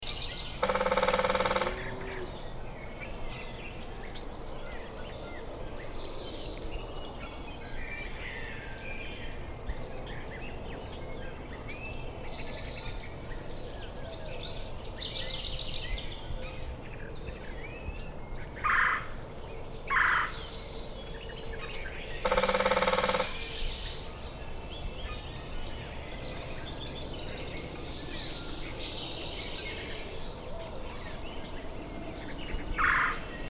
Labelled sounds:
Red-bellied Woodpecker (Melanerpes carolinus)
- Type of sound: drumming
- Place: Tamarack Ranch SWA, Logan Co., Colorado, United States
- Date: 2007-05-25 09:00